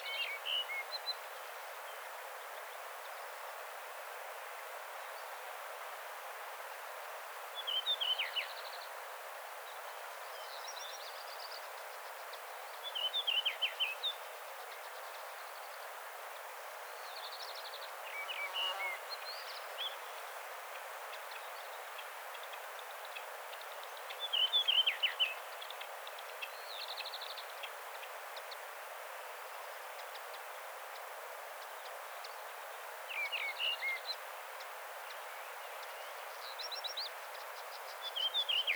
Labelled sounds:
Common Rock Thrush (Monticola saxatilis)
- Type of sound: song